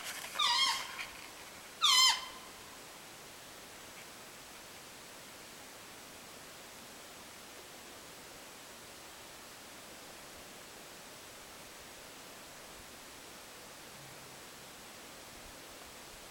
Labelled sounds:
Boreal Owl (Aegolius funereus)
- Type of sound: call
- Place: Önsjön, Jämtland county, Sweden
- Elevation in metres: 360
- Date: 2013-12-13 20:30
- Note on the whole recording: Response to my "song" imitation. Also another individual was heard further away, sounding similar to this one